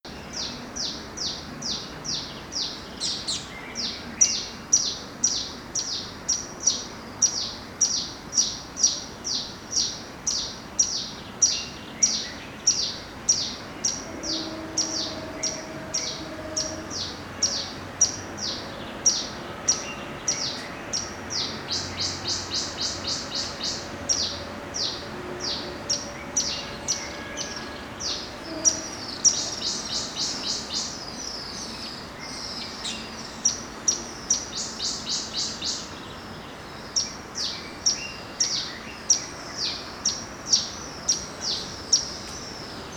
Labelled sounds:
Tawny-flanked Prinia (Prinia subflava)
- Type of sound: call, song
- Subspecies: tenella
- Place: Research Flats on campus, University of Dar es salaam, Tanzania
- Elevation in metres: 100
- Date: 2018-10-26 05:51
- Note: A pair in duet call and song bursts. Volume increased in Audacity